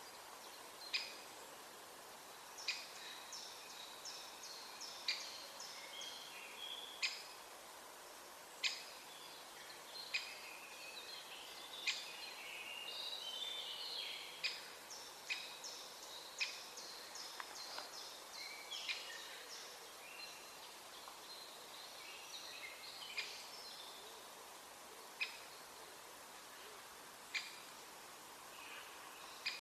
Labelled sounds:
Great Spotted Woodpecker (Dendrocopos major)
- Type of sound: call